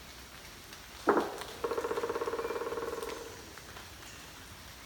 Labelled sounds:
Pale-billed Woodpecker (Campephilus guatemalensis)
- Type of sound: drumming
- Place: Gran Plaza (near Tikal), Petén, Guatemala
- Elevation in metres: 300
- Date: 2017-12-05 07:00